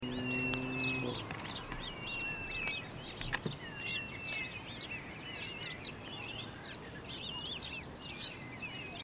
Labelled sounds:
Black-eared Cuckoo (Chrysococcyx osculans)
- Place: Afton Street Conservation Reserve (near Essendon West), Moonee Valley City, Victoria, Australia
- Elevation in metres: 10
- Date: 2021-10-02 16:00